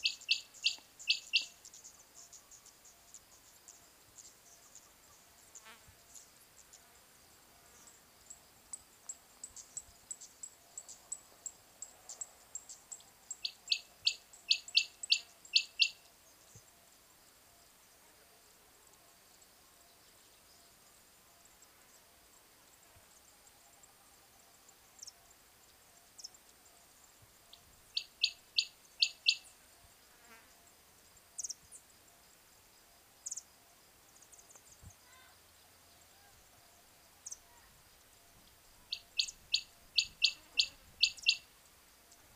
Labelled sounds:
Harlequin Quail (Coturnix delegorguei)
- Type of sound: song